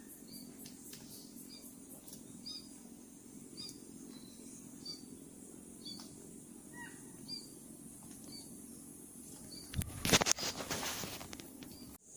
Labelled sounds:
Glossy Black Cockatoo (Calyptorhynchus lathami)
- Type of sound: begging call